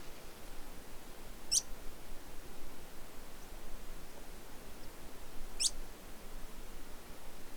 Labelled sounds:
Sharp-billed Canastero (Asthenes pyrrholeuca)
- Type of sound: call
- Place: Reserva Provincial Divisadero Largo, Mendoza, Argentina
- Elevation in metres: 1020
- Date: 2024-03-28 16:28